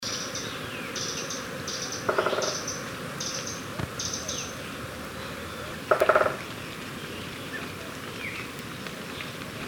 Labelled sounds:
Guayaquil Woodpecker (Campephilus gayaquilensis)
- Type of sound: drumming
- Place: Manabí: Río Ayampe, Ecuador
- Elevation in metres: 50
- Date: 1990-12-30 7:00